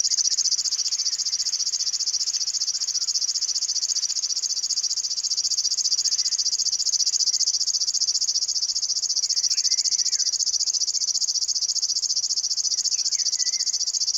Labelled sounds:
River Warbler (Locustella fluviatilis)
- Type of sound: song